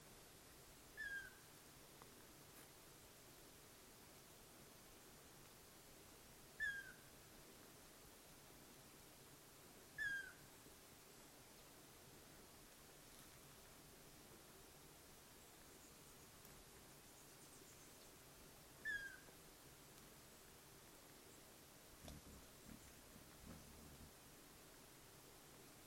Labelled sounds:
Chestnut-crowned Antpitta (Grallaria ruficapilla)
- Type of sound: call
- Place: above Las Palmas, KM402.5, Leymebamba-Abra Barro Negro road, Amazonas, Peru
- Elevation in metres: 3294
- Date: 2011-06-19 06:32
- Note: Natural vocalisation. Distance to mic. approx. 30m